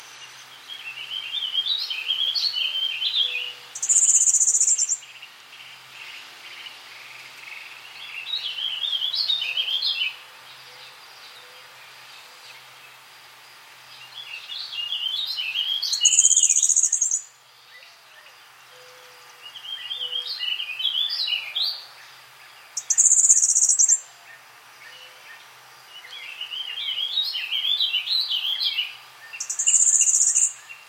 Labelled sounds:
Golden-winged Warbler (Vermivora chrysoptera)
- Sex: male
- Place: Lamar Community College Woods, Prowers Co., Colorado, United States
- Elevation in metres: 1100
- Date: 2014-06-06 07:30